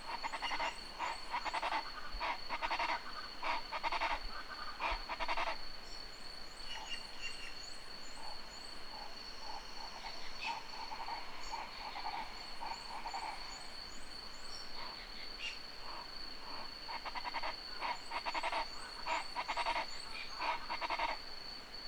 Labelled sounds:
Colombian Chachalaca (Ortalis columbiana)
- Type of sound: song